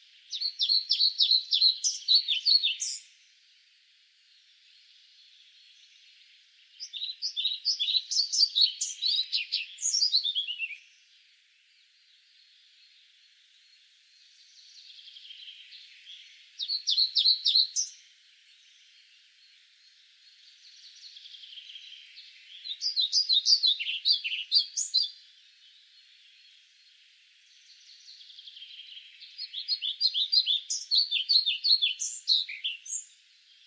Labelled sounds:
European Pied Flycatcher (Ficedula hypoleuca)
- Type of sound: song